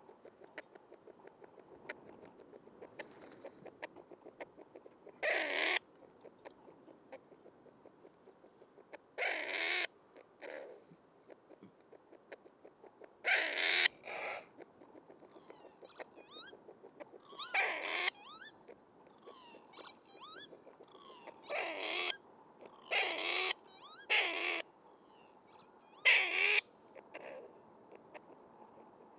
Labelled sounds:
Grey Partridge (Perdix perdix)
- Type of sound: song